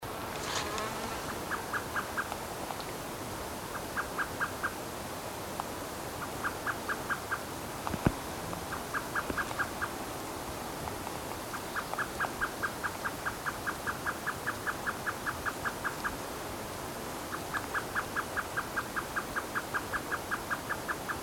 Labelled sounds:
Blackish Tapaculo (Scytalopus latrans)
- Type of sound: song
- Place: Zamora-Chinchipe: camp on Ventanilla-Christopher Parson trail, Reserva Tapichalaca, Ecuador
- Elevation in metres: 2650
- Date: 2005-09-04 17:00